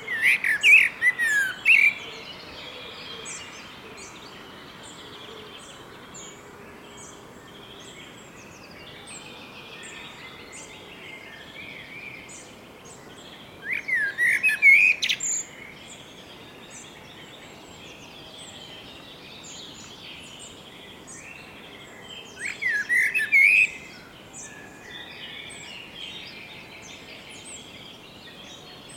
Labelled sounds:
Common Blackbird (Turdus merula)
- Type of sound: song